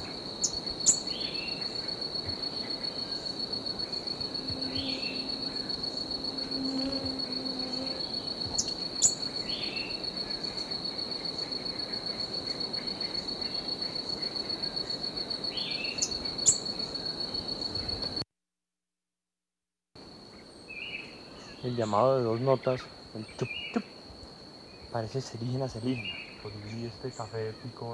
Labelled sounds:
Bronzy Inca (Coeligena coeligena)